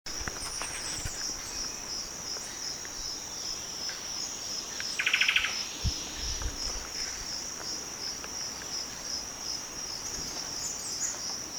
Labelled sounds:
Bay Wren (Cantorchilus nigricapillus)
- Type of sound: song
- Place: El Paujil Bird Reserve, Dept of Boyaca and Santander, Colombia
- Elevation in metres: 200
- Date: 2012-08-15 10:33